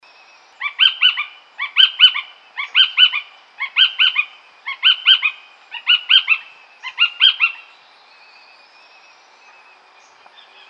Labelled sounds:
Caracas Tapaculo (Scytalopus caracae)
- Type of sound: song
- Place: Cortada de Maya road, Colonia Tovar, Aragua, Venezuela
- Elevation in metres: 2050
- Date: 2005-10-11 06:30